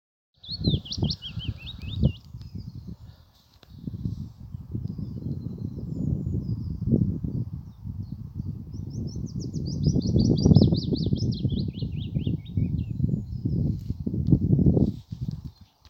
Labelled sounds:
Willow Warbler (Phylloscopus trochilus)
- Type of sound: song
- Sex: male
- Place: Chaudfontaine, Liège, Wallonie, Belgium
- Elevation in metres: 100
- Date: 2022-04-15 09:00